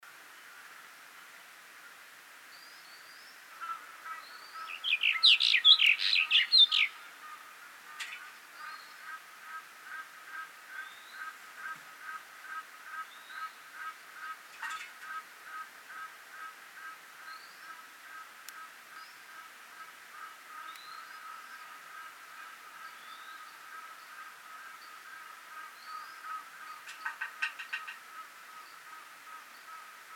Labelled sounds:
Mountain Wheatear (Myrmecocichla monticola)
- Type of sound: song, singing but female plumage
- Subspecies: monticola
- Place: Houdenbek Farm campsite, Breede River DC, Cape Winelands, Western Cape, South Africa
- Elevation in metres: 1000
- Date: 2019-10-22 05:47